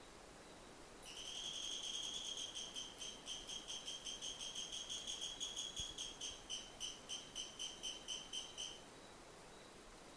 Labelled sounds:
Scale-crested Pygmy Tyrant (Lophotriccus pileatus)
- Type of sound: call
- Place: TCU Research Station, Costa Rica
- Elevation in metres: 700
- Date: 2011-03-16 11:45